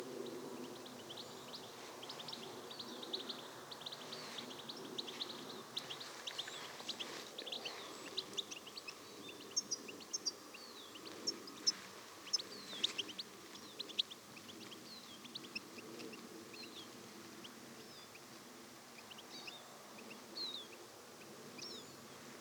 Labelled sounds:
European Goldfinch (Carduelis carduelis)
- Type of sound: call, flight call
- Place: Gambaiseuil, Yvelines, Île-de-France, France
- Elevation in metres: 150
- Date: 2019-12-28 09:00